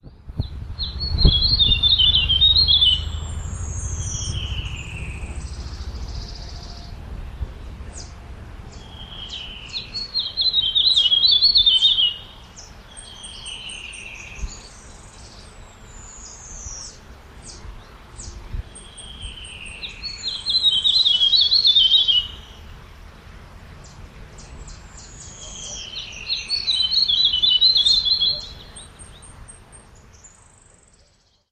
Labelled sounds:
Slaty-backed Flycatcher (Ficedula erithacus)
- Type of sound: song
- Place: Haidong, Qinghai, China
- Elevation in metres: 2700
- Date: 2013-06-13 11:30